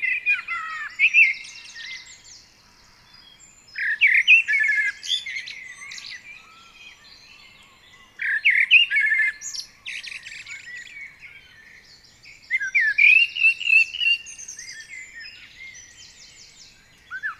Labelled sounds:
Common Blackbird (Turdus merula)